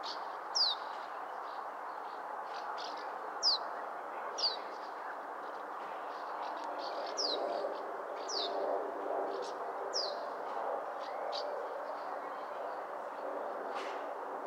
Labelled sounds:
Common House Martin (Delichon urbicum)
- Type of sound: flight call